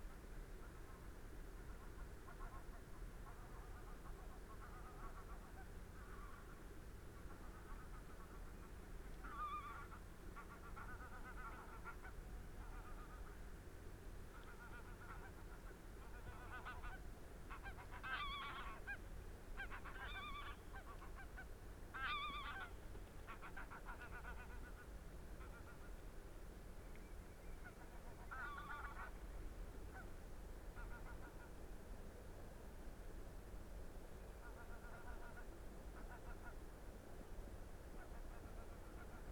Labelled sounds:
Greylag Goose (Anser anser)